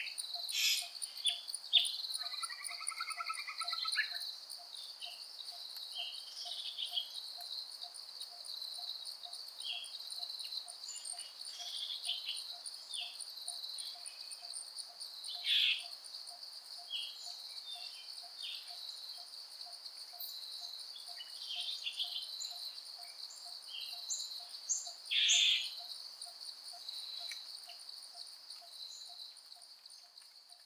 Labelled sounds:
Ashy Drongo (Dicrurus leucophaeus)
- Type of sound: call